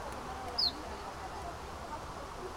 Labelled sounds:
Iberian Chiffchaff (Phylloscopus ibericus)
- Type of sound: call
- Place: Ferrol (near Narón), La Coruña, Galicia, Spain
- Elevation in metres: 60
- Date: 2021-08-19 17:30